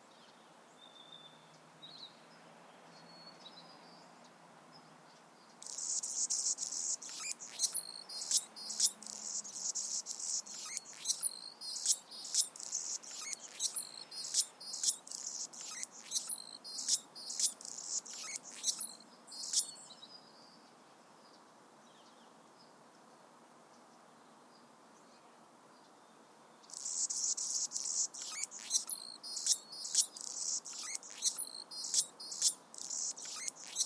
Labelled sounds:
Anna's Hummingbird (Calypte anna)